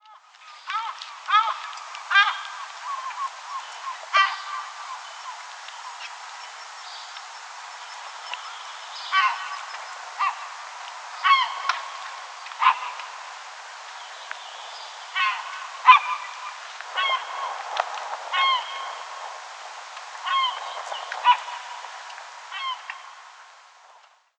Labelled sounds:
Lesser Black-backed Gull (Larus fuscus)
- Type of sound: song
- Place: Træna, Nordland, Norway
- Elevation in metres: 0
- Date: 2015-05-24 05:00